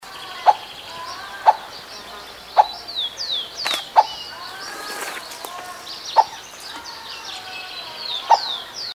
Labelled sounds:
White-throated Tapaculo (Scelorchilus albicollis)
- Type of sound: alarm call
- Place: PN La Campana, Chile
- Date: 2008-11-01
- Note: Alarm calls in response to playback